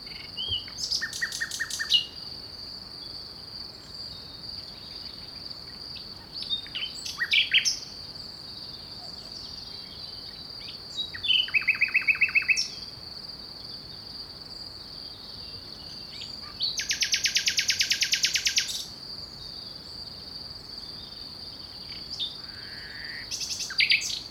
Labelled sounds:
Common Nightingale (Luscinia megarhynchos)
- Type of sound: song